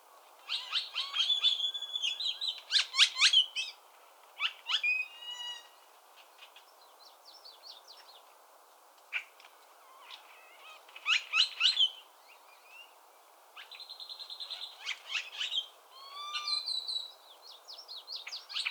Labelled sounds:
Great-tailed Grackle (Quiscalus mexicanus)